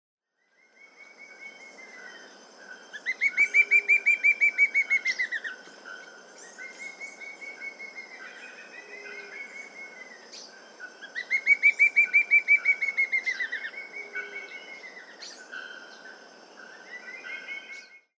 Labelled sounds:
Spot-breasted Antvireo (Dysithamnus stictothorax)
- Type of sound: song
- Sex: female, male
- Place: Microregion of Caraguatatuba, São Paulo, Brazil
- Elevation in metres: 50
- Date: 2012-08-12 09:00